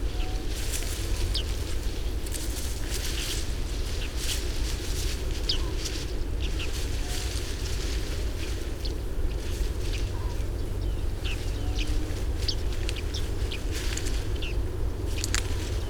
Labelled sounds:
Bearded Reedling (Panurus biarmicus)
- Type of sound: call